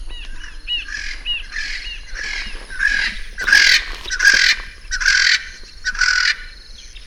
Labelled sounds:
Red-necked Spurfowl (Pternistis afer)
- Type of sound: call
- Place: Lake Mburo National Park, Kiruhura, Western Region, Uganda
- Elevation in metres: 1300
- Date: 2020-03-01 11:00